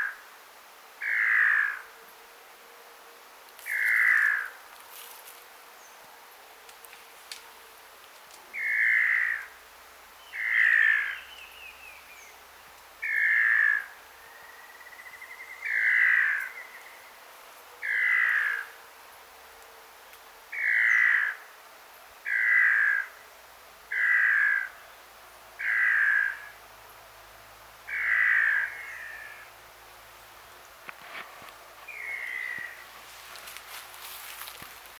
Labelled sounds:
Giant Antshrike (Batara cinerea)
- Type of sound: call